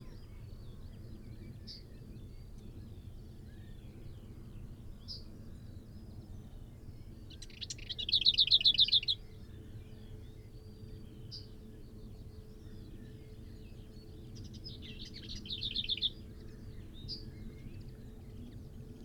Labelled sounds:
Lesser Whitethroat (Curruca curruca)
- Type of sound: song
- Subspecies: curruca
- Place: Great Britain (near Helperthorpe), North Yorkshire, England, United Kingdom
- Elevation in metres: 90
- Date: 2019-05-14 06:34
- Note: Lesser whitethroat song ... not filtered ... parabolic on tripod ... background noise